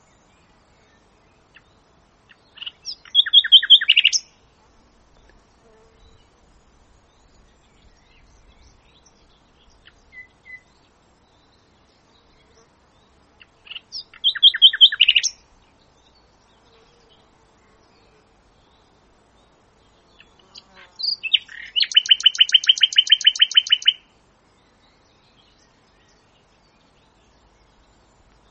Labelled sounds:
Common Nightingale (Luscinia megarhynchos)
- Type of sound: song